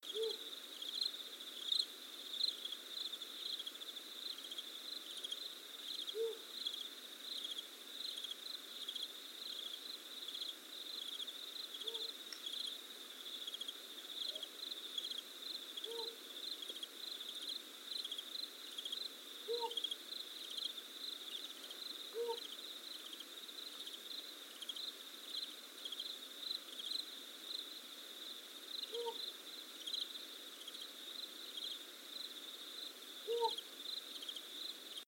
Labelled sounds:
Flammulated Owl (Psiloscops flammeolus)
- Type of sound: call
- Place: FR201A, Slate Creek Divide, Maricopa County, Arizona, United States
- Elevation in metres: 1800
- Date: 2014-06-05 02:30